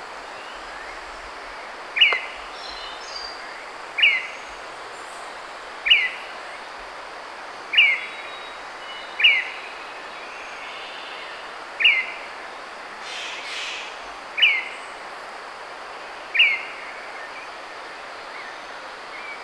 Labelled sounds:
Grey-breasted Wood Wren (Henicorhina leucophrys)